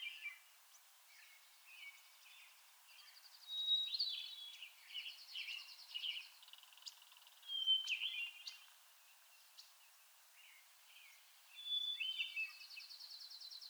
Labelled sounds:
Hermit Thrush (Catharus guttatus)
- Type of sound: song